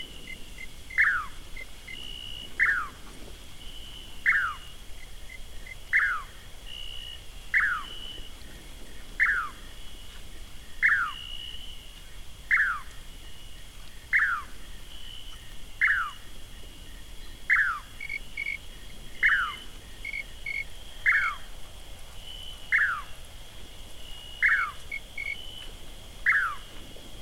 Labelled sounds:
Eared Poorwill (Nyctiphrynus mcleodii)
- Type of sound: song
- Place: Volcán del Fuego, Jalisco, Mexico
- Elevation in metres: 1200
- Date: 2002-03-25 20:00
- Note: ID certainty 100%. (Archiv. tape 141 side B track 49 seq. A)